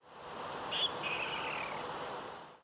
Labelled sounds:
Water Rail (Rallus aquaticus)
- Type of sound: flight call, nocturnal flight call
- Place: Arrondissement Halle-Vilvoorde (near Linkebeek), Vlaams-Brabant, Vlaams Gewest, Belgium
- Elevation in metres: 40
- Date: 2023-04-03 02:25